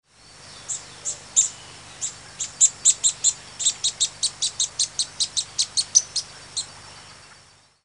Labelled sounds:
Golden-crowned Warbler (Basileuterus culicivorus)
- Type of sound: song
- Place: Estancia Taranco, Melilla, Montevideo, Uruguay
- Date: 2004-01-16